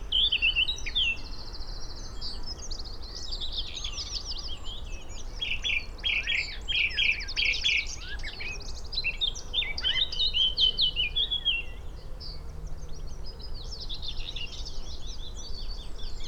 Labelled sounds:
Eurasian Blackcap (Sylvia atricapilla)
- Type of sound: song